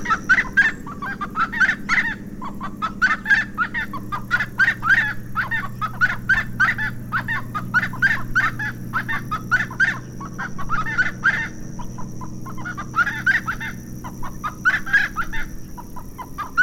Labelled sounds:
Grey-cowled Wood Rail (Aramides cajaneus)